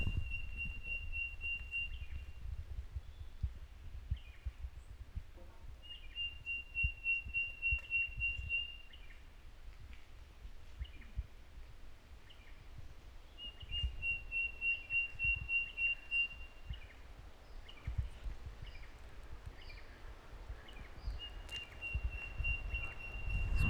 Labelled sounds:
Spotted Quail-thrush (Cinclosoma punctatum)
- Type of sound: call
- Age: adult
- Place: Saint Helens, Break O'Day Council, Tasmania, Australia
- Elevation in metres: 120
- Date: 2023-08-26 09:30
- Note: Typical high pitched call